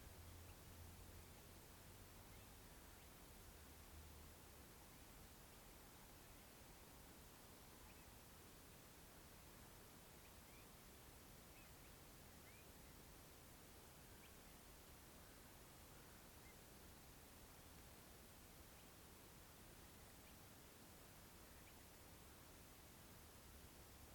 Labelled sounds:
Spotted Crake (Porzana porzana)
- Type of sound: song